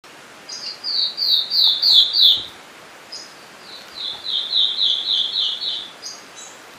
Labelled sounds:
Star-throated Antwren (Rhopias gularis)
- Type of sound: song
- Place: Trilha dos Tucanos, Tapirai, São Paulo, Brazil
- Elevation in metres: 750
- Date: 2018-09-09 11:57